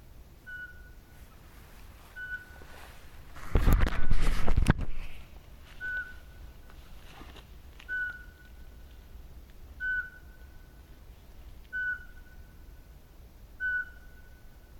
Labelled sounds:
Eurasian Pygmy Owl (Glaucidium passerinum)
- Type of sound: song